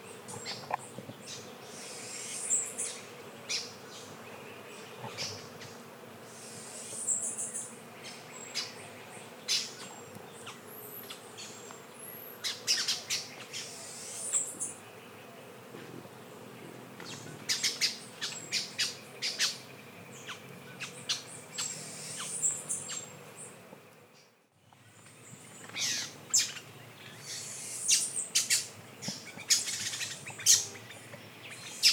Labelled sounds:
Puerto Rican Tanager (Nesospingus speculiferus)
- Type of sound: call